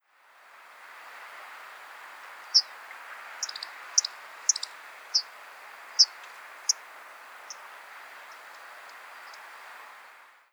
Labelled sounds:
Yellowhammer (Emberiza citrinella)
- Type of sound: flight call
- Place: Kalana, Hiiumaa vald, Hiiu maakond, Estonia
- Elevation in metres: 0
- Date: 2020-05-06 07:00
- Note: Migrant on a headland